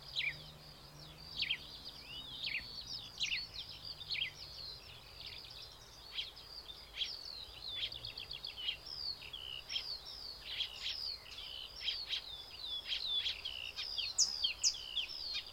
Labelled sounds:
Marsh Warbler (Acrocephalus palustris)
- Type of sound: song